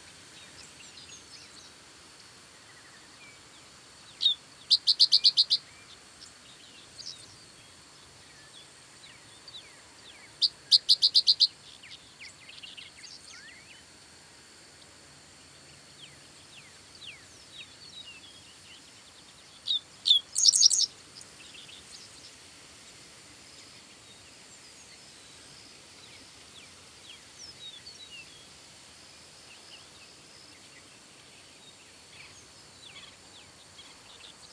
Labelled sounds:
Dickcissel (Spiza americana)